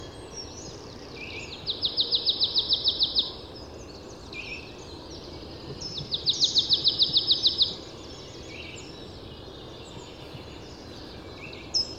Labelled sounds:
Marsh Tit (Poecile palustris)
- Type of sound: song
- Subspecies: palustris
- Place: Lage Vuursche, Baarn, Utrecht, Netherlands
- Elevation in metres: 10
- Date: 2021-04-17 06:45